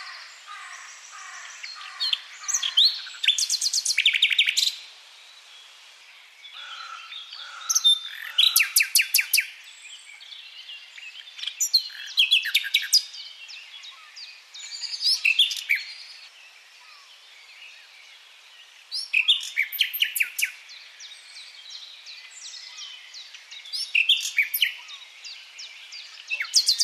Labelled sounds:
Common Nightingale (Luscinia megarhynchos)
- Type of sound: song